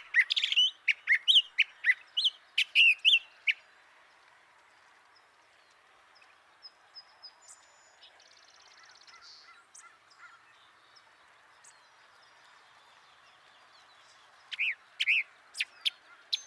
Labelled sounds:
California Thrasher (Toxostoma redivivum)
- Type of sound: song